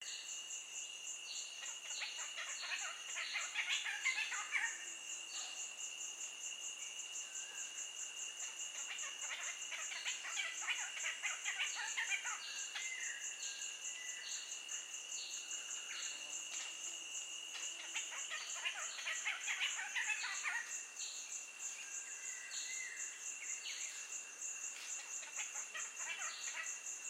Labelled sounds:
Swamp Palm Bulbul (Thescelocichla leucopleura)
- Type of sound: song
- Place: Ankasa NP Ghana, Ghana
- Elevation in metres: 40
- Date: 2023-01-03 09:30